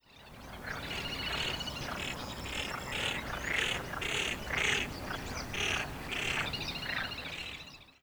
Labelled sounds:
Common Pochard (Aythya ferina)
- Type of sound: flight call
- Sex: female, male
- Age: adult
- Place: León (near Cembranos), León, Castilla y León, Spain
- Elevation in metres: 800
- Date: 2024-04-12 20:45
- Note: A flock of 8 birds (4 males and 4 females) flying above the lagoon